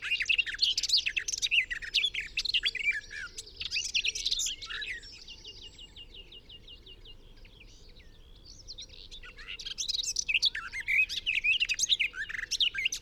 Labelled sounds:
Garden Warbler (Sylvia borin)
- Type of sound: song